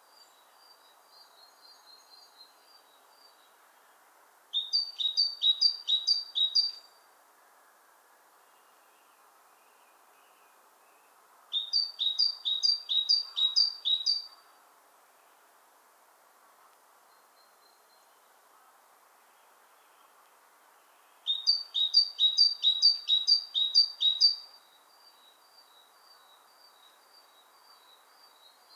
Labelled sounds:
Great Tit (Parus major)
- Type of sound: song